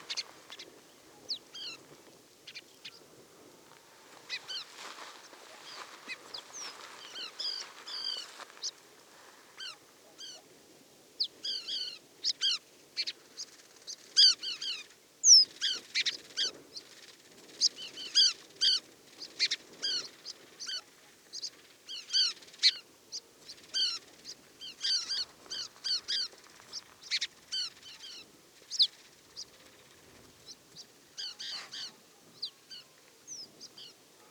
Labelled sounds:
Pere David's Snowfinch (Pyrgilauda davidiana)
- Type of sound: alarm call, call, flight call, various calls
- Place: Ögiy, Ulziit, Arkhangai, Mongolia
- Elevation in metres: 1300
- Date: 2022-09-09 08:00